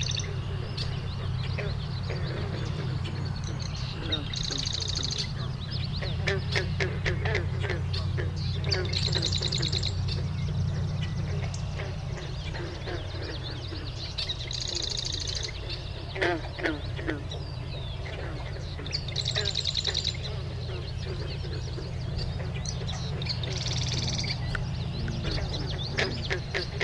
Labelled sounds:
Marsh Wren (Cistothorus palustris)
- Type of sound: song